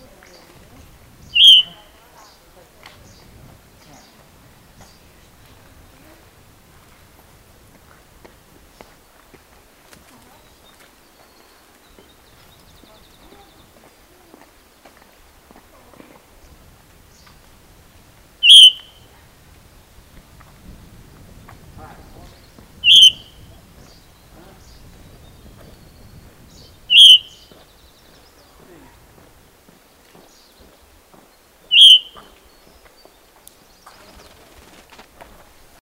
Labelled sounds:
Veery (Catharus fuscescens)